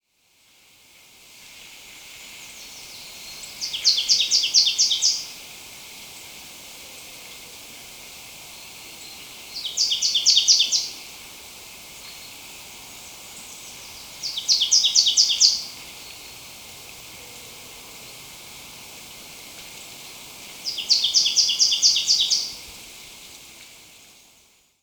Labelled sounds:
Marsh Tit (Poecile palustris)
- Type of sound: song
- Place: Viborg, Viborg Municipality, Central Denmark Region, Denmark
- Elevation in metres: 20
- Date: 2023-03-12 11:14